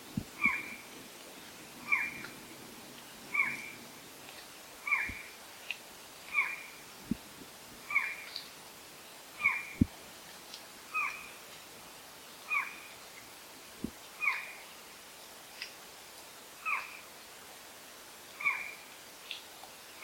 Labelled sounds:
Barred Forest Falcon (Micrastur ruficollis)
- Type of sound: call